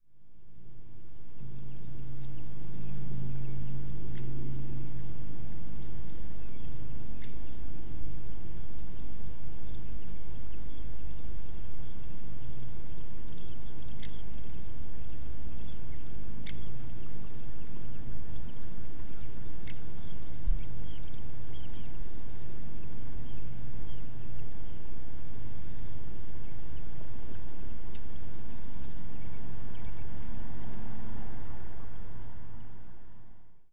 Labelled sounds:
Tree Pipit (Anthus trivialis)
- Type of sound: call, flight call
- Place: Robertsfors Ö, Robertsfors Municipality, Västerbottens län, Sweden
- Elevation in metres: 0
- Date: 2023-08-24 06:00